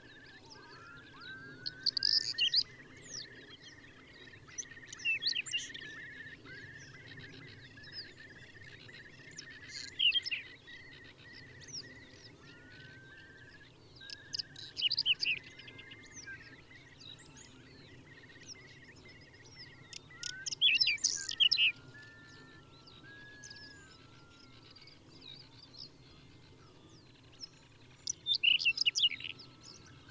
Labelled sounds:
Whinchat (Saxicola rubetra)
- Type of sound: song